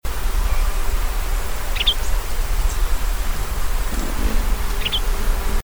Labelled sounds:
Western Tanager (Piranga ludoviciana)
- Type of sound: call
- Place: 12 km south of Mesachie Lake, Vancouver Island, BC, Canada
- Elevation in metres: 300
- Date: 2012-08-02 08:15